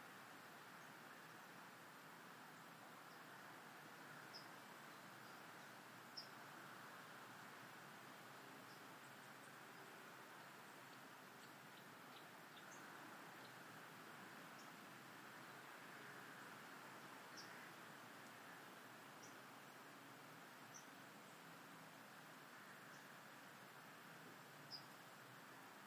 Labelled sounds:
Common Chiffchaff (Phylloscopus collybita)